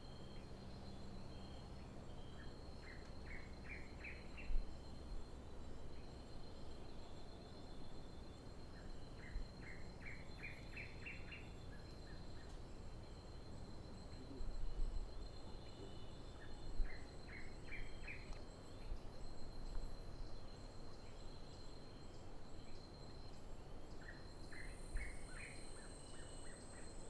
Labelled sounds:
Black Antbird (Cercomacroides serva)
- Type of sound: song